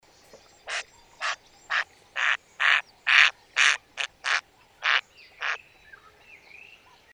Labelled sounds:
African Black Duck (Anas sparsa)
- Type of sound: flight call
- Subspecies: sparsa
- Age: adult
- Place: Greater Plettenberg Bay (near Keurboomstrand), South Cape DC, Western Cape, South Africa
- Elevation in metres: 0
- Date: 1967-11-23 11:00